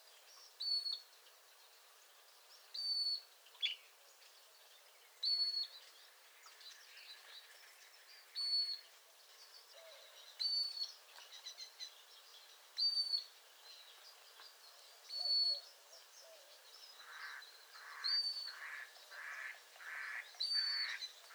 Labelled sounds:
Northern Beardless Tyrannulet (Camptostoma imberbe)